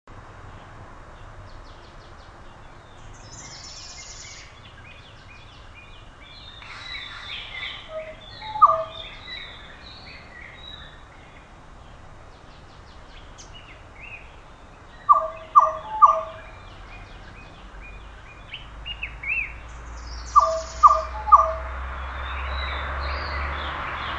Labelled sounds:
Tropical Boubou (Laniarius major)
- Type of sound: call
- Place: Hotel Chez Lando, Kigali, Rwanda
- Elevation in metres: 1500
- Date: 2013-11-12 05:25